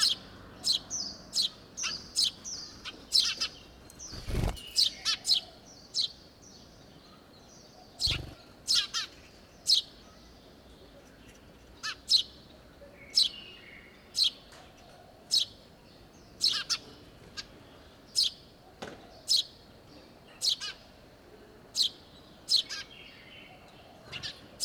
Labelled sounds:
Eurasian Tree Sparrow (Passer montanus)
- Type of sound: call